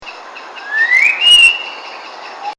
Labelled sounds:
Fire-crested Alethe (Alethe castanea)
- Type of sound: call
- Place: Mabira Forest Pond, Uganda
- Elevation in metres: 1196
- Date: 2010-12-05 08:33